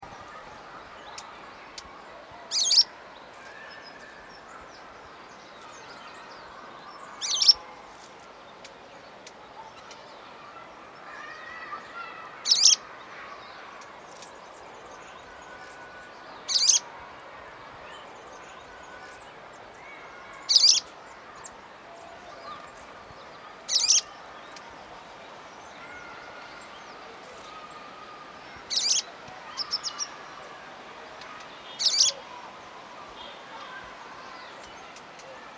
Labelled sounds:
Streaky Seedeater (Crithagra striolata)
- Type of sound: call
- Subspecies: striolata
- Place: Kikuyu Highlands, Kenya
- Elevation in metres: 2260
- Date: 2014-11-10 10:00